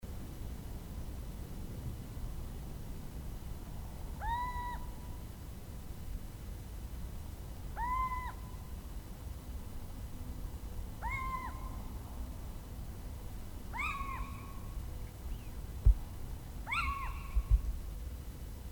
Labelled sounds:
Little Owl (Athene noctua)
- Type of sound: song
- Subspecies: vidalii
- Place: Lheebroek, Netherlands
- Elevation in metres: 10
- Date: 2010-03-12 23:40
- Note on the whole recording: Usual song changing gradually into more common known 'cat like' call